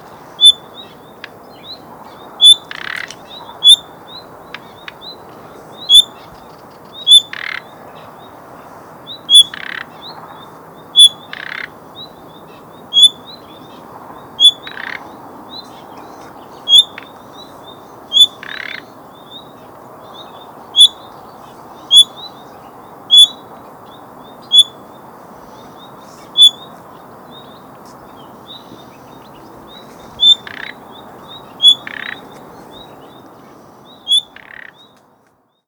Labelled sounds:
Common Nightingale (Luscinia megarhynchos)
- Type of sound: call